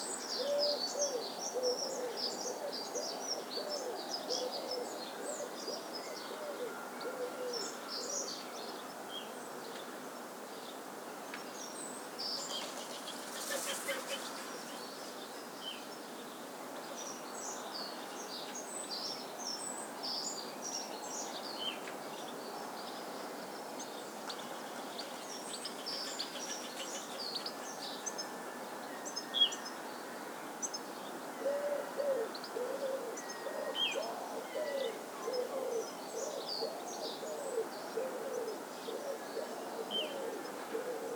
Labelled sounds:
Little Ringed Plover (Charadrius dubius)
- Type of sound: call, flight call
- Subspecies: curonicus
- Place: Knott End-on-Sea, Fylde, Lancashire, England, United Kingdom
- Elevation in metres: 0
- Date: 2021-04-16 06:36